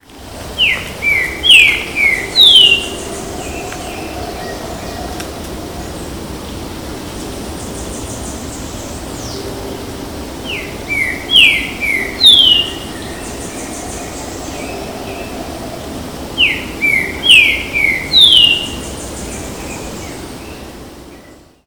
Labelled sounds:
Green-winged Saltator (Saltator similis)
- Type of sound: song
- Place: Botanic Garden of São Paulo, São Paulo State, Brazil
- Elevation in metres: 700
- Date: 2011-10-27